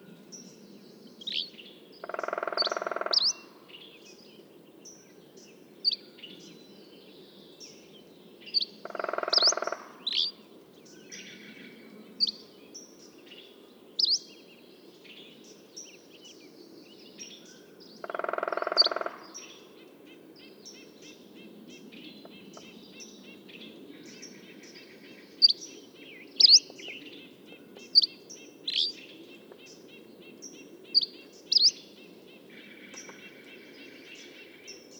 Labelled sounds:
American Dusky Flycatcher (Empidonax oberholseri)
- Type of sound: song